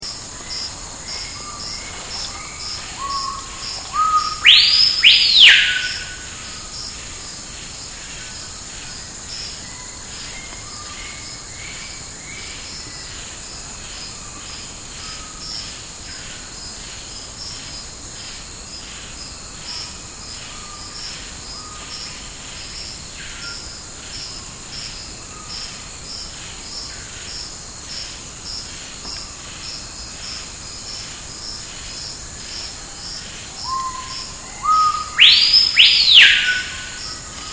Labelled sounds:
Screaming Piha (Lipaugus vociferans)
- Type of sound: song
- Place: Sachavacayoc Lodge, Tambopata, Peru
- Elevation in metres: 270
- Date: 2003-09-29 15:00